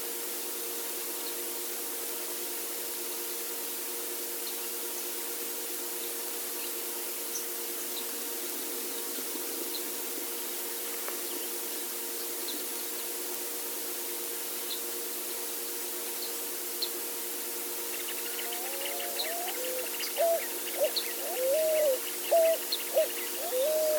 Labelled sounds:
Picazuro Pigeon (Patagioenas picazuro)
- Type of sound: song